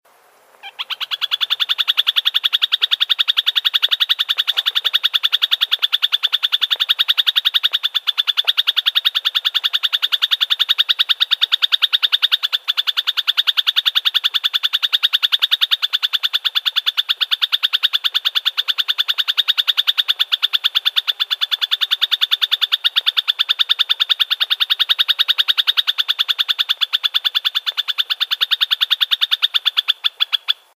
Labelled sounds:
Merida Tapaculo (Scytalopus meridanus)
- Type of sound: song
- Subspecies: meridanus
- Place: La Grita, Chorro El Indio National Park, Jauregui, Táchira, Venezuela
- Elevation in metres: 3000
- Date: 2009-02-01